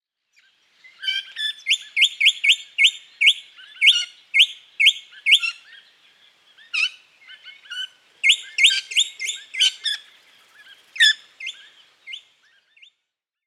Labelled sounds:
Australian Ringneck (Barnardius zonarius)
- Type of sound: call
- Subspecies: barnardi
- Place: Bowra Station, near Cunnamulla, Queensland, Australia
- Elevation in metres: 200
- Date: 2015-10-15 09:30
- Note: Two call types on this cut